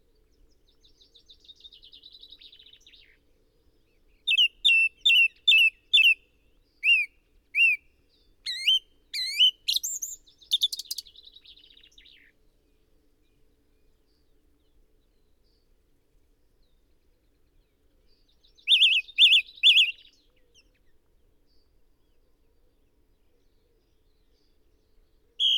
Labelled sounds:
Song Thrush (Turdus philomelos)
- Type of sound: song